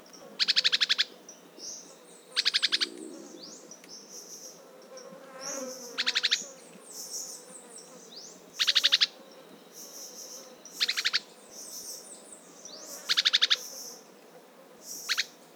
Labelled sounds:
Spix's Spinetail (Synallaxis spixi)
- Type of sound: call
- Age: juvenile
- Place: Iguaí, Bahia, Brazil
- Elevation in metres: 900
- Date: 2023-09-14 11:49